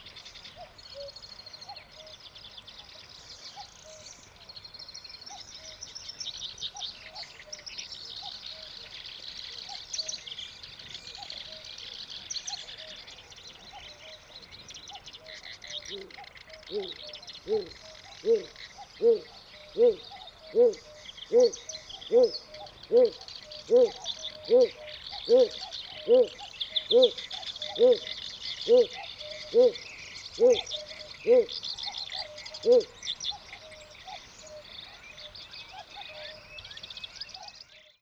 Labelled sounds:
Von Schrenck's Bittern (Ixobrychus eurhythmus)
- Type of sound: song